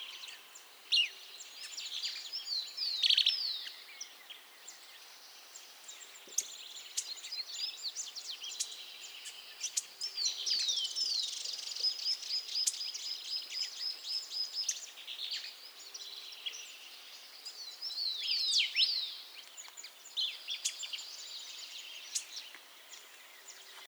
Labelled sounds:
Small-billed Elaenia (Elaenia parvirostris)
- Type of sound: call